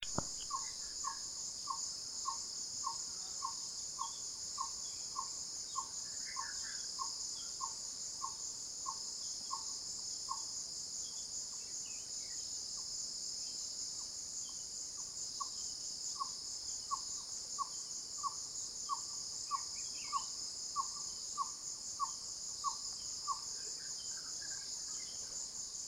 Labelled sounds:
Green Barbet (Stactolaema olivacea)
- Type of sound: song
- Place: Shimba Hills National Park, Kwale County, Kenya
- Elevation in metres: 400
- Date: 2016-04-25 07:00